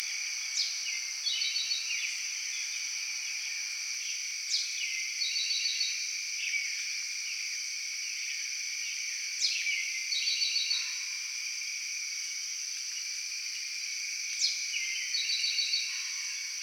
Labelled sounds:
Eastern Towhee (Pipilo erythrophthalmus)
- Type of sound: song
- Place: Hendrix Habitat - Fairview, Williamson County, Tennessee, United States
- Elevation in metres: 260
- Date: 2020-07-14 05:00